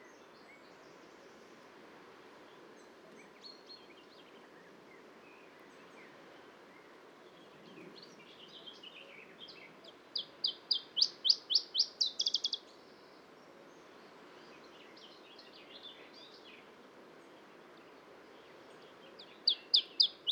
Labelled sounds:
Iberian Chiffchaff (Phylloscopus ibericus)
- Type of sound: song